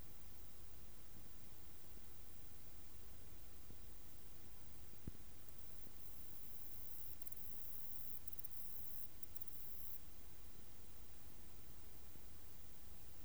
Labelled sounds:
Blackish Meadow Katydid (Conocephalus semivittatus)
- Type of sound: calling song
- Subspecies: semivittatus
- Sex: male
- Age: adult
- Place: New South Wales, Sydney, Australia
- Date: 1983-02-05 19:00
- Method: studio recording
- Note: Filename: cose8219_125.wav; light: position-detection lamp?; tape no.: R83-1; freisitzend, Mikroentfernung 8 cm; im Hintergrund CH4169 (Conocephalus albescens) singend (alternierend)